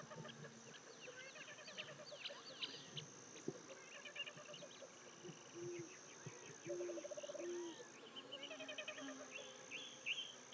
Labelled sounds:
Lesser Nighthawk (Chordeiles acutipennis)